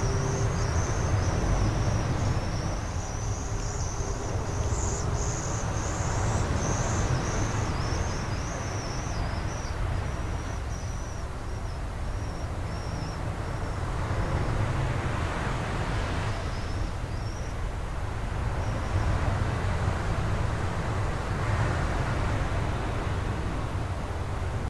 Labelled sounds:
White-rumped Swift (Apus caffer)
- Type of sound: begging call